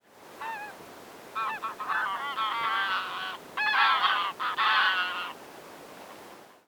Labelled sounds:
Greylag Goose (Anser anser)
- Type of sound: call
- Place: Sääre, Saaremaa Parish, Saare maakond, Estonia
- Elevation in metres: 0
- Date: 2023-10-24 08:00